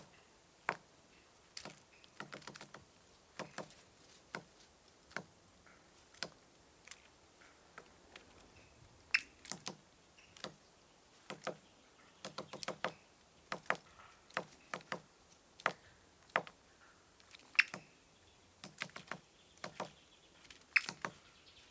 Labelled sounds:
Black-backed Woodpecker (Picoides arcticus)